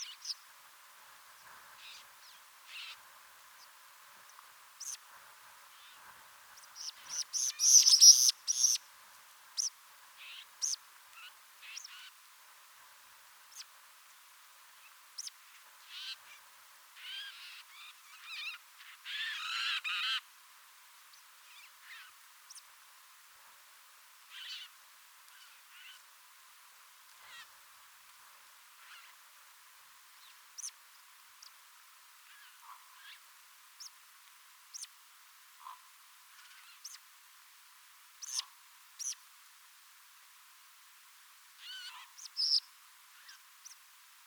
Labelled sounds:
White-winged Snowfinch (Montifringilla nivalis)
- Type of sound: call
- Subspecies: nivalis
- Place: Sesto, Provincia di Bolzano - Alto Adige, Trentino-Alto Adige, Italy
- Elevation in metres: 2500
- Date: 2017-08-31 14:00
- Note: calls of a group of birds foraging on the ground, the louder calls were given each time two birds got aggressive against each other